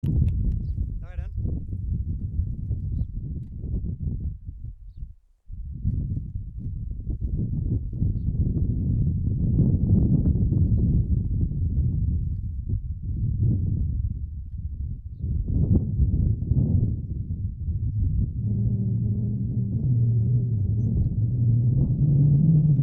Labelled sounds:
Richard's Pipit (Anthus richardi)
- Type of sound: flight call
- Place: Vellinge Municipality, Skåne län, Sweden
- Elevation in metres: 10
- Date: 2020-09-19 14:30
- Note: I used a Zoom H1n while recording it